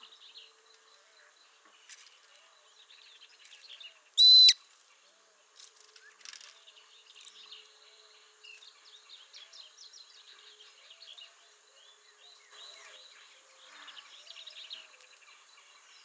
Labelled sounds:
Northern Beardless Tyrannulet (Camptostoma imberbe)